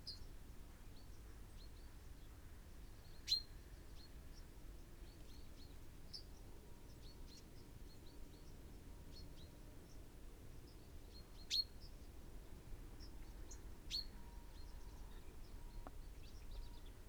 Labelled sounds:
Common Chaffinch (Fringilla coelebs)
- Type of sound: call